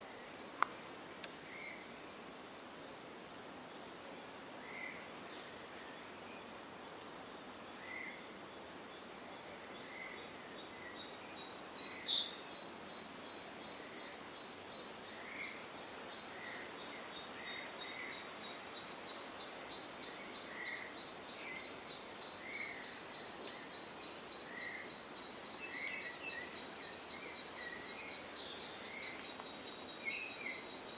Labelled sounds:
Red-headed Manakin (Ceratopipra rubrocapilla)
- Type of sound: call, song
- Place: Maceió, Maceió, Alagoas, Brazil
- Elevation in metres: 40
- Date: 2022-01-06 10:40